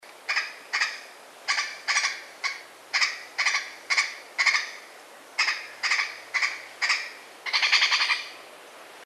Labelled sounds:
Lettered Aracari (Pteroglossus inscriptus)
- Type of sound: call,alarm call
- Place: Estação Ecológica de Murici, Murici, Alagoas, Brazil
- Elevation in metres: 550
- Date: 2017-10-28 6:30
- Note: DCB 739-3